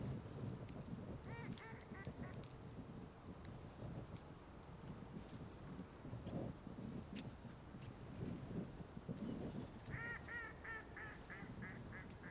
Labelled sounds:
Eurasian Penduline Tit (Remiz pendulinus)
- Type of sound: call
- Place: Gmina Rydzyna (near Dąbcze), leszczyński, Greater Poland Voivodeship, Poland
- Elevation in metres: 90
- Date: 2021-11-12 09:30
- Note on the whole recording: Small artificial water reservoir (ca. 40 ha). Flock of ca. 6 birds (including at least 2 - 1 year birds) foraging in small red bed. Recorder Zoom H1n. No edit